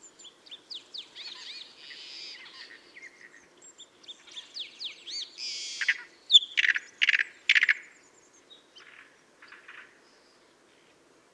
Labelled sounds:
Chilean Mockingbird (Mimus thenca)
- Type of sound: song